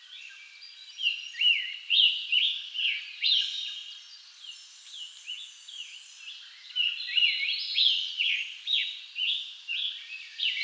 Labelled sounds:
Scarlet Tanager (Piranga olivacea)
- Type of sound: song